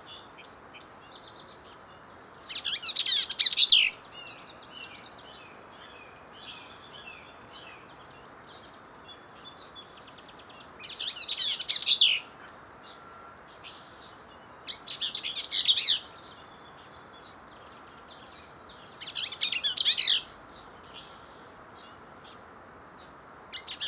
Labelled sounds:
Bell's Vireo (Vireo bellii)
- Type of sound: song